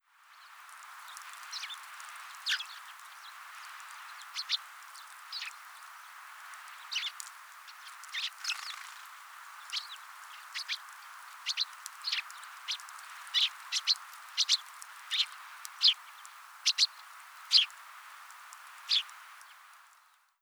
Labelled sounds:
Eurasian Tree Sparrow (Passer montanus)
- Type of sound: call
- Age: adult
- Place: Sahagún (near Bercianos del Real Camino), León, Castile and León, Spain
- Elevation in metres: 850
- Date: 2023-12-13 9:58
- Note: Three perched birds calling (intrigued by the microphone)